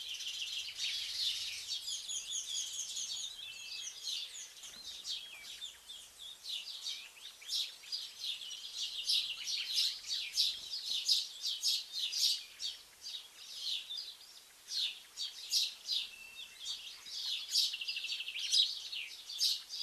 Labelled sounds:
House Sparrow (Passer domesticus)